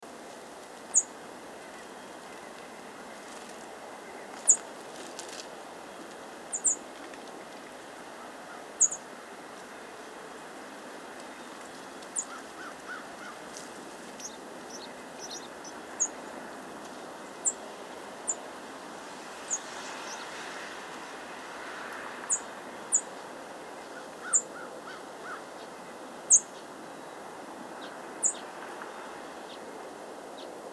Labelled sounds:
American Tree Sparrow (Spizelloides arborea)
- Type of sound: call
- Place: Richardson Nature Center, Hennepin, Minnesota, United States
- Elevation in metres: 280
- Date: 2013-02-03 07:30
- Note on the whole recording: a couple different call types from a small flock of approximately 5 sparrows in a thicket alongside restored prairie area. Presumably they were responding to my presence. Recording from 5-10m